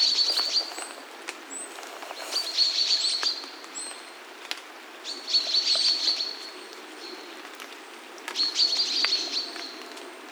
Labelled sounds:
Common Chaffinch (Fringilla coelebs)
- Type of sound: alarm call